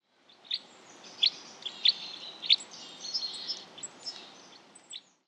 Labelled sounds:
Red Crossbill (Loxia curvirostra)
- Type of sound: flight call
- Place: Kåddis, Umeå, Västerbottens län, Sweden
- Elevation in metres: 60
- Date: 2023-08-06 08:00